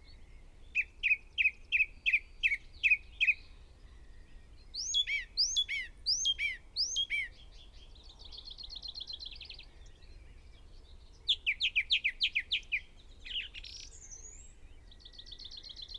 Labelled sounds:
Song Thrush (Turdus philomelos)
- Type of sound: song